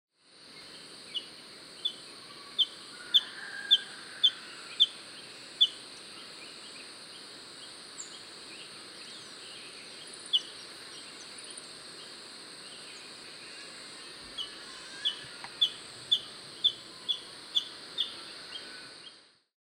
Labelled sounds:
Olive Sunbird (Cyanomitra olivacea)
- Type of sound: call
- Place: Amani nature reserve, Tanga, Tanzania
- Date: 2019-11-04 11:30